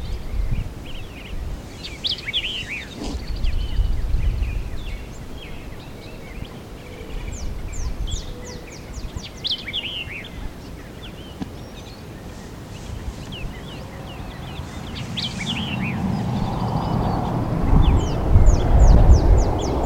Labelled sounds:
White-eyed Vireo (Vireo griseus)
- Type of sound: song